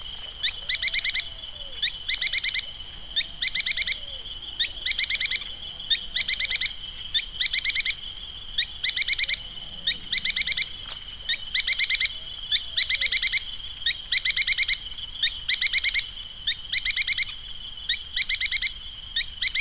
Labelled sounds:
Spix's Spinetail (Synallaxis spixi)
- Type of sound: song
- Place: Serra da Canastra, Minas Gerais, Brazil
- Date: 2004-08-01 06:30
- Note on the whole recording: ID certainty 100%. (Archiv. tape 328 side B track 36 seq. B)